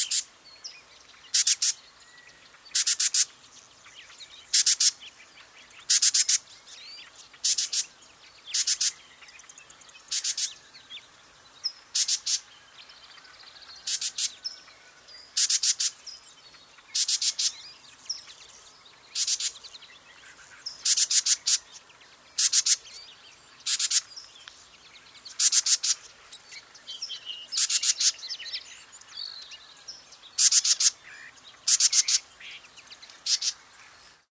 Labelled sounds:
House Wren (Troglodytes aedon)
- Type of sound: call